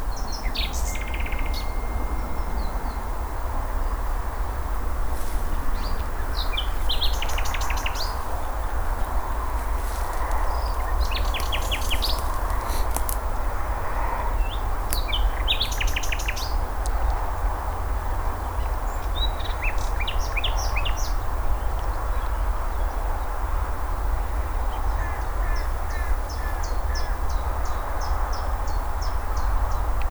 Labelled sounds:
Common Nightingale (Luscinia megarhynchos)
- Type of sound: song